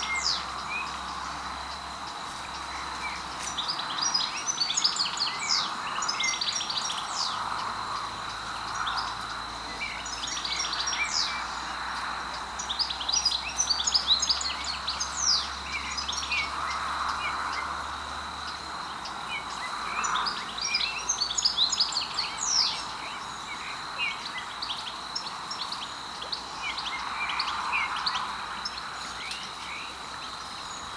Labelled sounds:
European Goldfinch (Carduelis carduelis)
- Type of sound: song